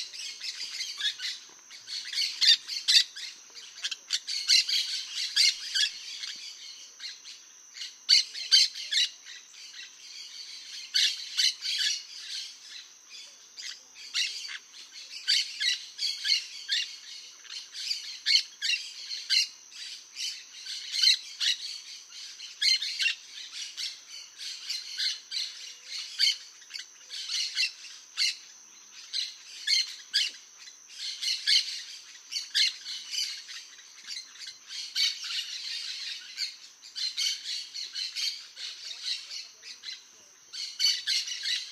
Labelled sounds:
Orange-chinned Parakeet (Brotogeris jugularis)